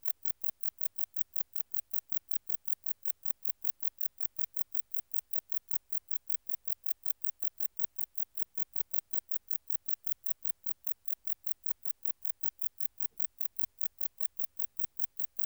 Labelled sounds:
Bog Bush-cricket (Metrioptera brachyptera)
- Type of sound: calling song
- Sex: male
- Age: adult
- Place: Pampelse zand, Netherlands
- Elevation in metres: 38
- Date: 1993-07-20
- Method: studio recording
- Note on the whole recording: mic-att, h.pass, 1m, na opwarmen onder lamp, 12cm, 26,7°C, setting:2,5